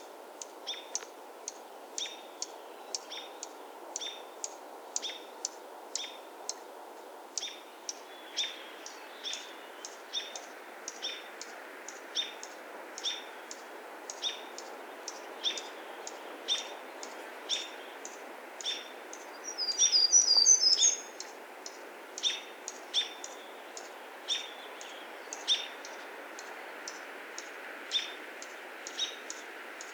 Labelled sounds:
Hermit Warbler (Setophaga occidentalis)
- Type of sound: song